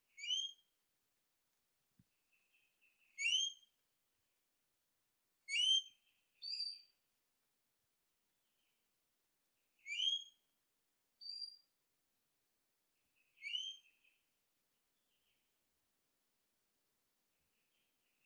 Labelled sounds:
Indochinese Green Magpie (Cissa hypoleuca)
- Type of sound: call